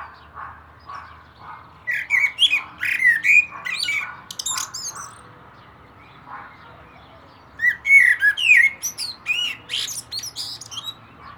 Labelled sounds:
Common Blackbird (Turdus merula)
- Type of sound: song